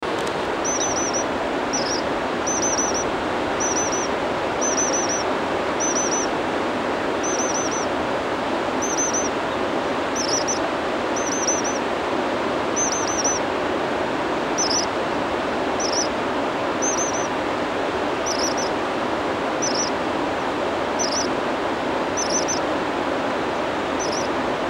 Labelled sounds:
Robin Accentor (Prunella rubeculoides)
- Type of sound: call
- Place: Hainan Zangzuzizhizhou, Qinghai Sheng, China
- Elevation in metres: 3700
- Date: 2005-08-06 11:00
- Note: Calling while foraging on the ground